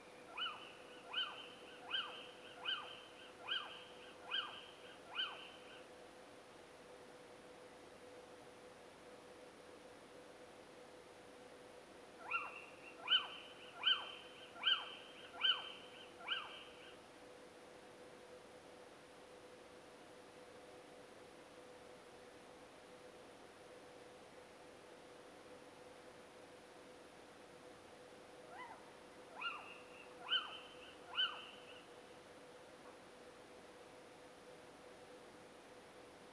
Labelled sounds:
Little Owl (Athene noctua)
- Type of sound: call